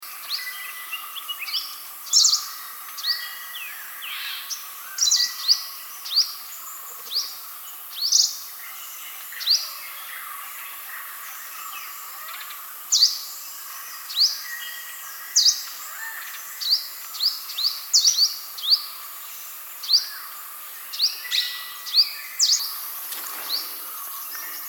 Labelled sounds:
Greenish Warbler (Phylloscopus trochiloides)
- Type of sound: call
- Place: Thattekad Bird Sanctuary--Urulanthanni, Idukki County, Kerala, India
- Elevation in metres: 60
- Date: 2016-02-01 08:46